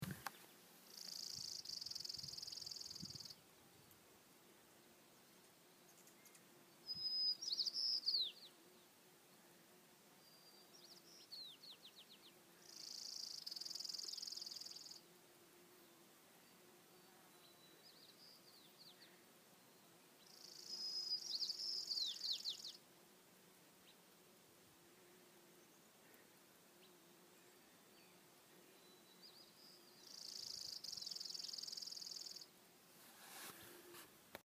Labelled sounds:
Brewer's Sparrow (Spizella breweri)
- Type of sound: song
- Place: Otis, Tillamook County, Oregon, United States
- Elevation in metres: 360
- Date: 2015-07-01 11:00